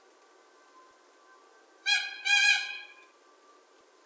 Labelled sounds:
Eurasian Coot (Fulica atra)
- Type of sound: flight call, nocturnal flight call
- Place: tuin Guus, Laplacestraat Amsterdam, Netherlands
- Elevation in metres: 0
- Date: 2021-09-17 04:02